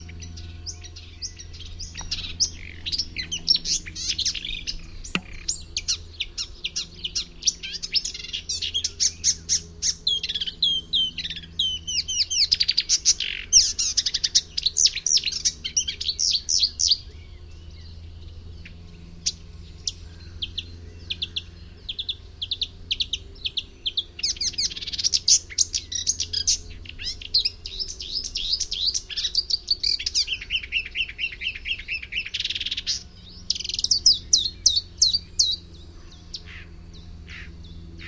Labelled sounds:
Marsh Warbler (Acrocephalus palustris)
- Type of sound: song
- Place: Moirans, France
- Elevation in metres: 185
- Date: 2002-05-26